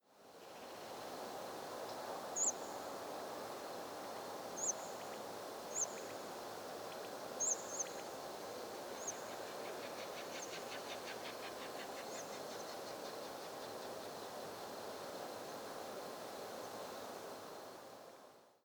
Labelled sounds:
Hawfinch (Coccothraustes coccothraustes)
- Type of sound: nocturnal flight call
- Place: Tarnos, Landes, Nouvelle-Aquitaine, France
- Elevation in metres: 40
- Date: 2023-05-27 02:50